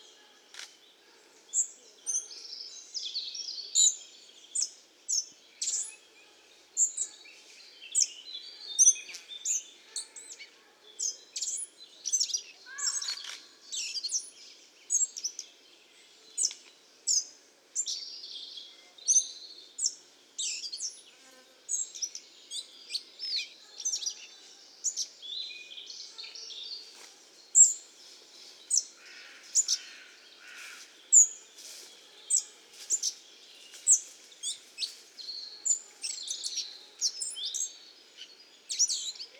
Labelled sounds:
Spotted Flycatcher (Muscicapa striata)
- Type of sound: song